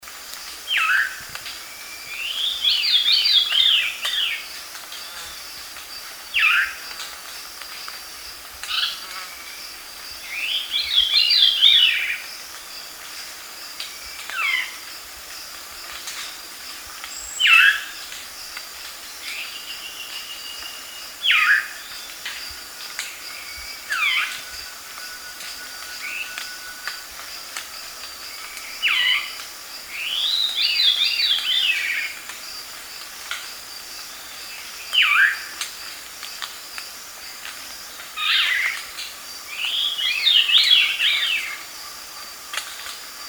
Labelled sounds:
Veery (Catharus fuscescens)
- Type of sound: canto
- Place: Zona Rural, Parecis-RO, Rondônia, Brazil
- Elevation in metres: 325
- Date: 2013-12-03 06:00
- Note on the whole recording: remarks:estranho ver esse bicho cantando em Rondônia, pois, de acordo com a literatura que consultei (meu guia de campo), esta espécie não vocaliza no Brasil. Estranho demais. Até porque, acredito que não seja nenhuma outra espécie de Catharus (pelas comparações que fiz dos cantos). Algo a ser visto.; habitat:Transição (amaz./cerr.); recorder:Sony; microphone:Sennheiser ME-066; volume setting:automático; weather:Ensolarado